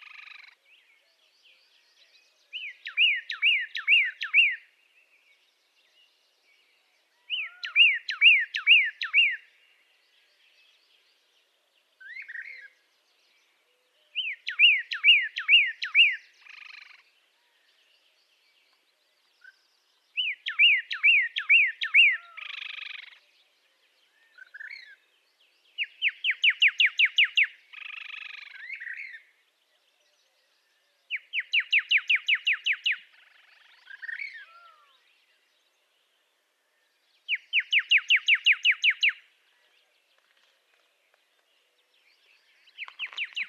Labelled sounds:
Pyrrhuloxia (Cardinalis sinuatus)
- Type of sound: song